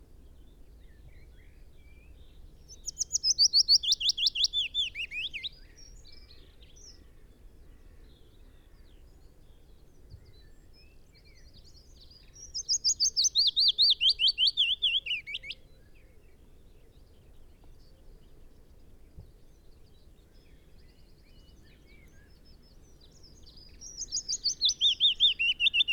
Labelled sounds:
Willow Warbler (Phylloscopus trochilus)
- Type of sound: song
- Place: Ryedale District (near West Lutton), North Yorkshire, England, United Kingdom
- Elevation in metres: 100
- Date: 2016-05-01 06:40